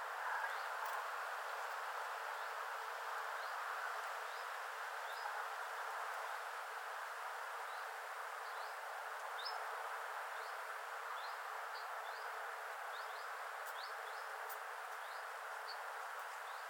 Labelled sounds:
Common Chiffchaff (Phylloscopus collybita)
- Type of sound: call